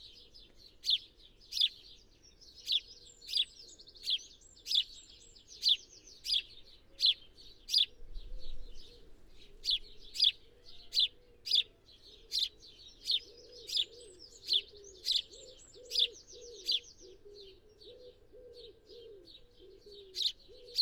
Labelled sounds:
House Sparrow (Passer domesticus)
- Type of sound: call